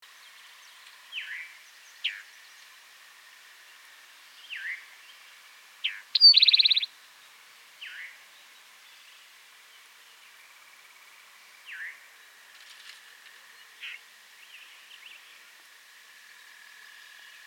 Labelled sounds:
Eastern Towhee (Pipilo erythrophthalmus)
- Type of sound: call, song
- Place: Cannon River Wilderness Area, Rice, Minnesota, United States
- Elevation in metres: 280
- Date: 2013-05-16 20:49
- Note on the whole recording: A variety of songs, partial songs and calls from a bird hidden in shrubby growth bordering sedge meadow. Distance to microphone perhaps 20m. Recorded with homemade Parabolic reflector and Olympus LS-10S. Filtered low frequencies for traffic noise